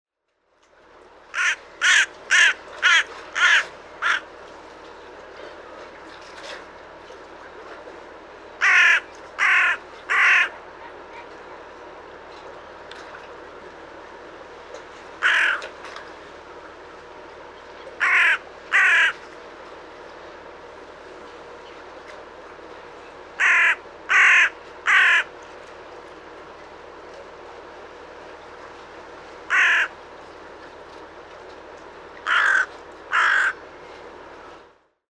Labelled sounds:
Hooded Crow (Corvus cornix)
- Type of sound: call
- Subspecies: cornix
- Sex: male
- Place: Zatoka Gdańska, Poland
- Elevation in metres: -100
- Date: 2020-01-26 12:00
- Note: noise of working fishing harbor